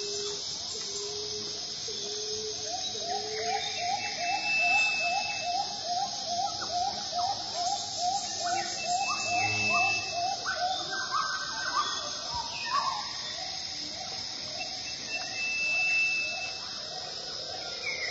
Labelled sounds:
Amboyna Cuckoo-Dove (Macropygia amboinensis)
- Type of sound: song